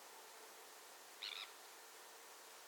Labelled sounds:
Sandwich Tern (Thalasseus sandvicensis)
- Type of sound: nocturnal flight call
- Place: Coulaines, Sarthe, Pays de la Loire, France
- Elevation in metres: 50
- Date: 2020-05-06 03:30